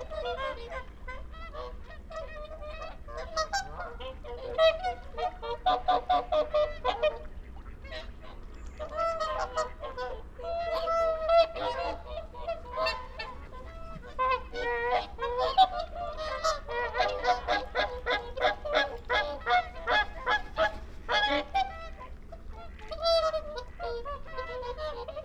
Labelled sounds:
Whooper Swan (Cygnus cygnus)